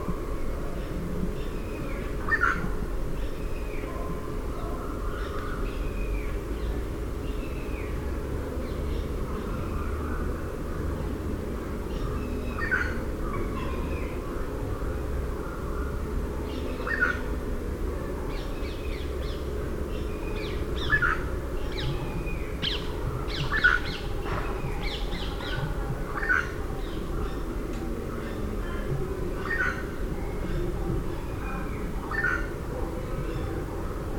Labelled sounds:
Grey Treepie (Dendrocitta formosae)
- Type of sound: call
- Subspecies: occidentalis
- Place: WII Nature trail pond, Dehradun, Uttarakhand, India
- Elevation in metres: 600
- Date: 2019-04-13 17:27